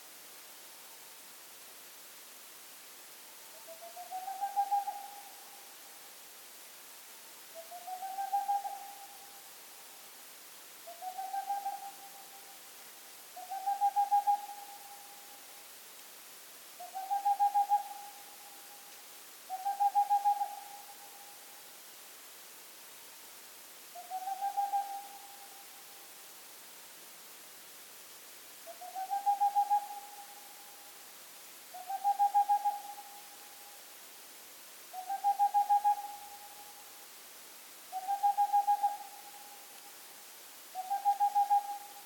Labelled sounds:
Boreal Owl (Aegolius funereus)
- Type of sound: song